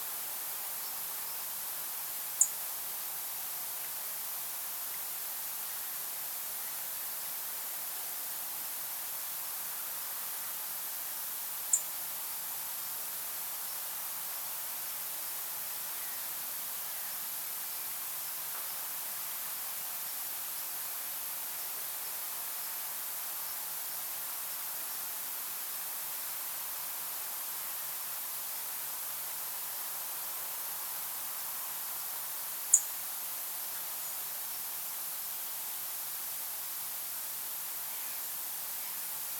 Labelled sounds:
Song Thrush (Turdus philomelos)
- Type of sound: flight call